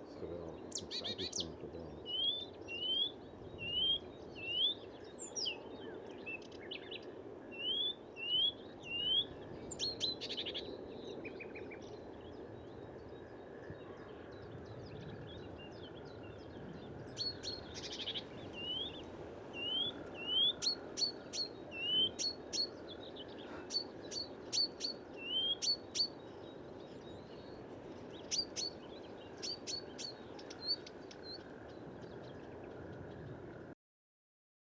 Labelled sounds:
Blyth's Reed Warbler (Acrocephalus dumetorum)
- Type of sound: song